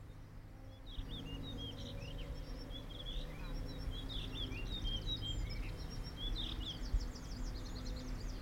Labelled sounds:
Blue Rock Thrush (Monticola solitarius)
- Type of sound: song
- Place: Via Spinasanta, Provincia di Palermo, Sicilia, Italy
- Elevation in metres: 120
- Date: 2020-04-25 11:30